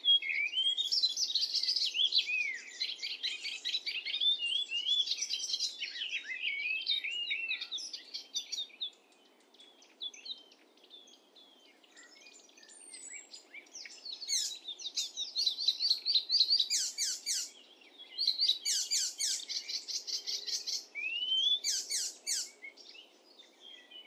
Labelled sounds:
Icterine Warbler (Hippolais icterina)
- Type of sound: song